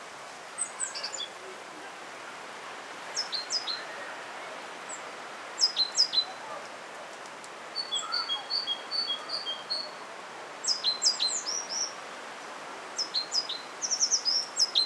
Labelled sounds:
Great Tit (Parus major)
- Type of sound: song